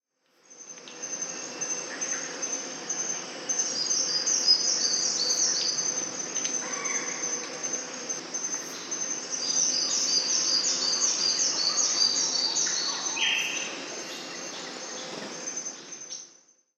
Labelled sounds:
Black Sunbird (Leptocoma aspasia)
- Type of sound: song
- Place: near Marandan Weser, Batanta, Indonesia
- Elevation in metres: 30
- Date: 2019-08-24 08:00